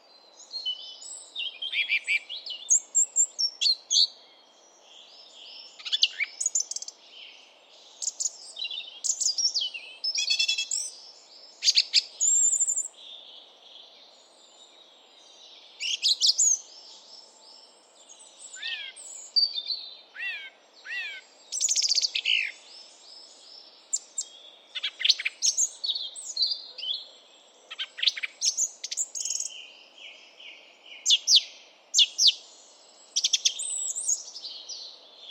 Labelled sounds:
Song Thrush (Turdus philomelos)
- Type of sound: song